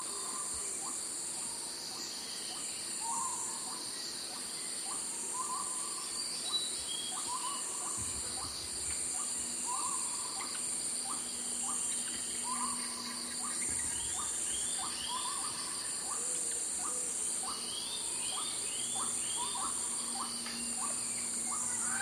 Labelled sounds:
White-browed Crake (Poliolimnas cinereus)
- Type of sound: call
- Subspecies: cinerea
- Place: Lake Welenas, Welalahu, Manufahi, East Timor
- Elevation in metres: 40
- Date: 2005-06-12 08:05